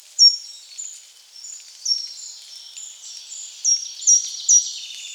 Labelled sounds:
Short-toed Treecreeper (Certhia brachydactyla)
- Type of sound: call
- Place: Kreisfreie Stadt Frankfurt am Main (near Frankfurt am Main), Darmstadt, Hessen, Germany
- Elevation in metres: 120
- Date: 2021-06-06 06:30